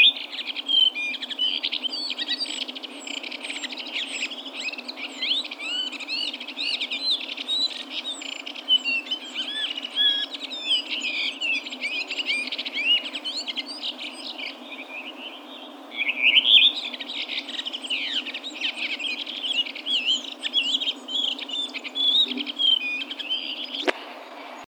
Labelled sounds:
Redwing (Turdus iliacus)
- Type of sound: song